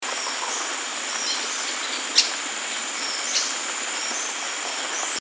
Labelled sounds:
Buff-rumped Woodpecker (Meiglyptes tristis)
- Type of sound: flight call
- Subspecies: grammithorax
- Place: Johor, Panti Forest Reserve, Bunker Trail, c.1km, Malaysia
- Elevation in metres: 30
- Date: 2012-12-01 08:00
- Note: Just caught a couple of flight calls as the bird flew off (one of a pair)